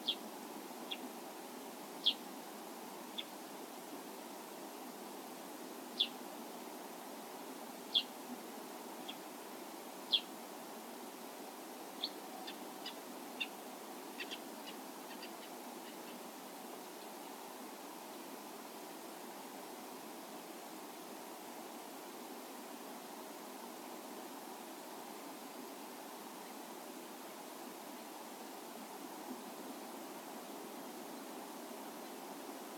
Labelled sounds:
Eurasian Tree Sparrow (Passer montanus)